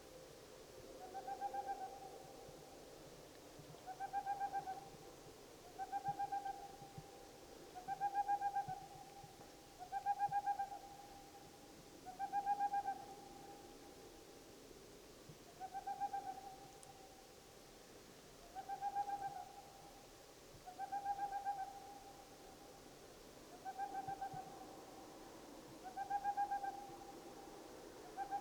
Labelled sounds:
Boreal Owl (Aegolius funereus)
- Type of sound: song